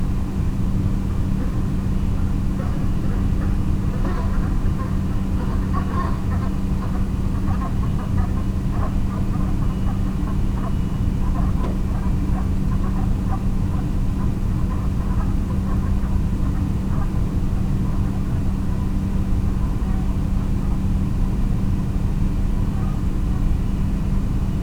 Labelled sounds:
Brant Goose (Branta bernicla)
- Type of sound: nocturnal flight call
- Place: Skanörs södra stadspark, Vellinge Municipality, Skåne län, Sweden
- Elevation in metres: 0
- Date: 2020-09-15 02:43